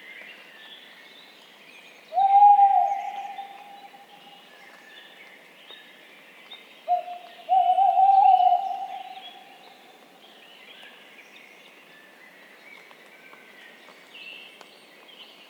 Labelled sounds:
Tawny Owl (Strix aluco)
- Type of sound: song